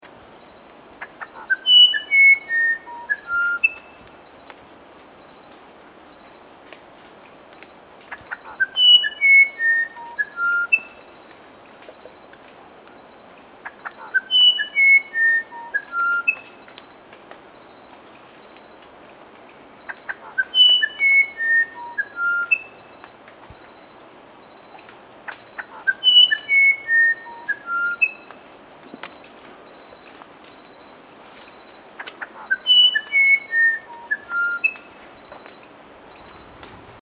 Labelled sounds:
Musician Wren (Cyphorhinus arada)
- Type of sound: song
- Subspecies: arada
- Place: 5km north of Pres. Figueiredo, AM, Brazil
- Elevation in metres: 90
- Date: 2019-08-15 06:00